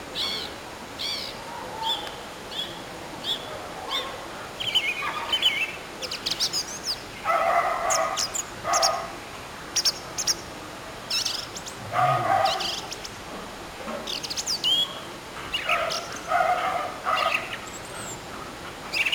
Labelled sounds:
Song Thrush (Turdus philomelos)
- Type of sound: song